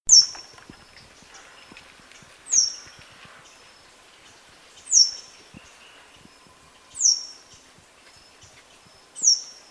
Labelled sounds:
Fan-tailed Warbler (Basileuterus lachrymosus)
- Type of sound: call
- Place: Reserva Monte Mojino, Sonora, Mexico
- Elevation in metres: 320
- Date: 2016-12-16 10:30
- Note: The bird was near water in a dark, shaded arroyo